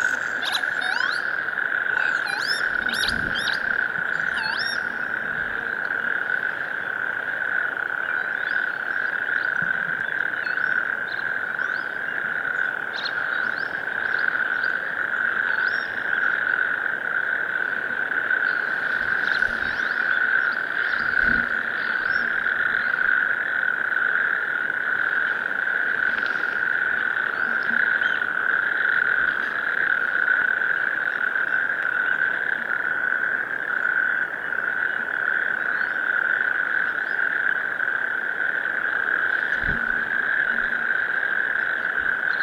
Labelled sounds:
Natterjack Toad (Epidalea calamita)